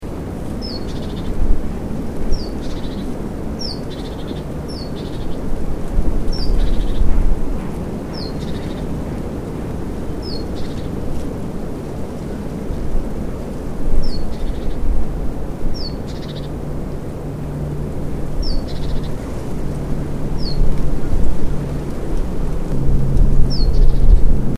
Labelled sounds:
Great Tit (Parus major)
- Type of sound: call
- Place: Park Copse, Selsey, Sussex, United Kingdom
- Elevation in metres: 2
- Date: 2012-02-01
- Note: in a small woodlot near the beach, with other tits